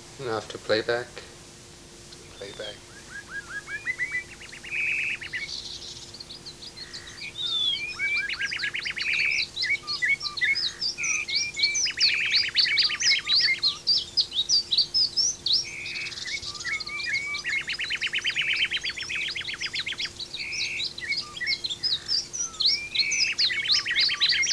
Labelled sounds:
Peruvian Wren (Cinnycerthia peruana)
- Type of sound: song and calls of group